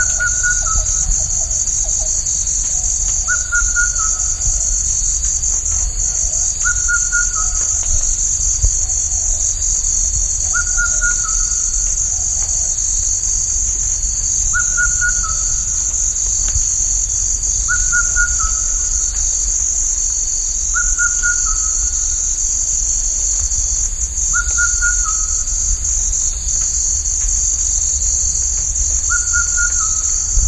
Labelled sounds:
Indian Cuckoo (Cuculus micropterus)
- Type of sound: song